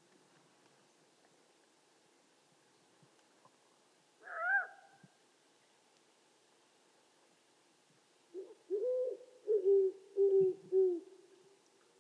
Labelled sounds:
Great Horned Owl (Bubo virginianus)